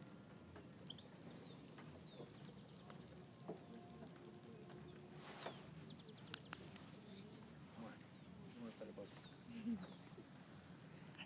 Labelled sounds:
Bogota Rail (Rallus semiplumbeus)
- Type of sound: song